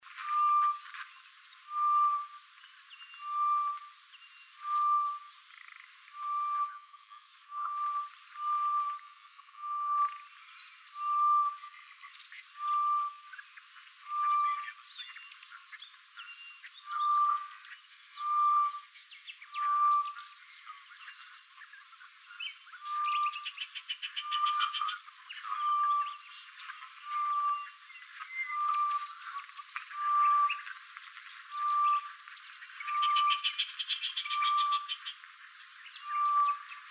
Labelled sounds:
Grey-headed Bushshrike (Malaconotus blanchoti)
- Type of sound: song
- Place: Mzima Springs, Tsavo West, Kenya
- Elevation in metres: 700
- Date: 2013-11-29 10:00